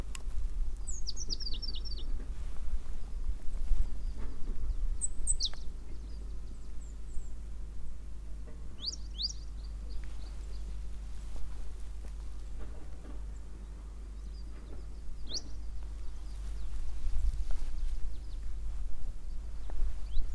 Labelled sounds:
European Robin (Erithacus rubecula)
- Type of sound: song
- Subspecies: superbus
- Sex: male
- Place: Balsa de Trevejos (Vilaflor), Tenerife, Canary Islands, Spain
- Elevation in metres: 1300
- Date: 2019-04-08 20:00
- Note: Adult male singing in the lower limit of a Canary Pine forest, close to a reservoir